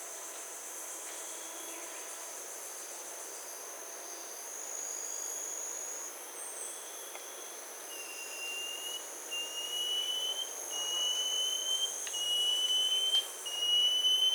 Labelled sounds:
Banded Antbird (Dichrozona cincta)
- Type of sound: song